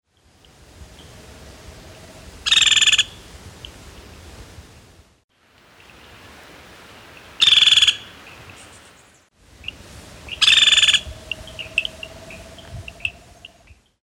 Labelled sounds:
Crimson-mantled Woodpecker (Colaptes rivolii)
- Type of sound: call
- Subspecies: brevirostris
- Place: Azuay: Cañayacu 7 km NNE Chaucha, Ecuador
- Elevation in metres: 3270
- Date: 1995-02-10 7:20